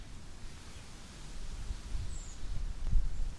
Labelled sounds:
Redwing (Turdus iliacus)
- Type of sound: flight call
- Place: Noordwijkerhout, Noordwijkerhout, Zuid-Holland, Netherlands
- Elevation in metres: 5
- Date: 2020-09-27 10:00